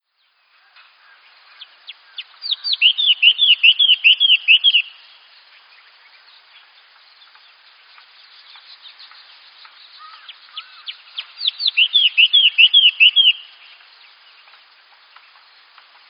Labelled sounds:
Spiny Babbler (Turdoides nipalensis)
- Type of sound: subsong
- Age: adult
- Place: Gokarneshwor, Kathmandu, Bagmati Province, Nepal
- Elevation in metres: 1400
- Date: 2023-09-20 11:00
- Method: in the hand